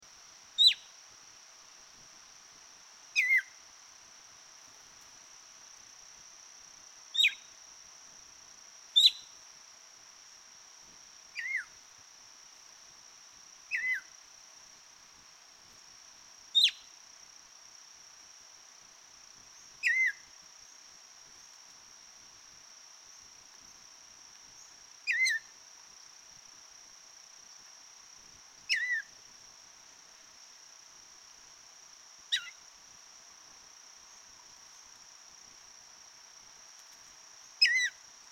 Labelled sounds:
Blue Mockingbird (Melanotis caerulescens)
- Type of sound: call
- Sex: male, uncertain
- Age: adult
- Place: Localidad Sendero Mina de Agua - Carnicería, Mexico
- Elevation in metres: 2000
- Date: 2021-10-30 12:30